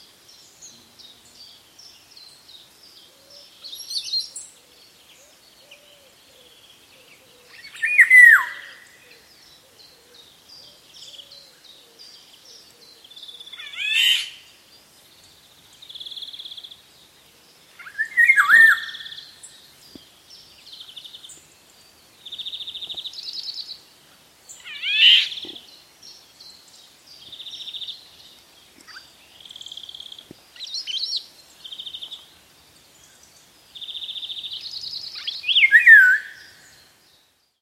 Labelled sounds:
Eurasian Golden Oriole (Oriolus oriolus)